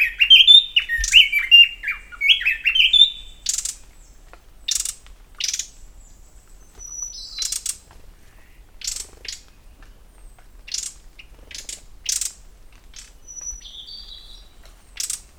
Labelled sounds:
Grey-breasted Wood Wren (Henicorhina leucophrys)